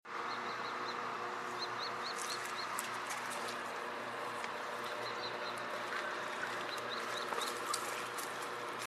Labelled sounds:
Common Kestrel (Falco tinnunculus)
- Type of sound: call
- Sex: male
- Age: adult
- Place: Sítio de Cabanas, São Vicente, Braga, Braga, Portugal
- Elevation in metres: 150
- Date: 2020-01-15 15:40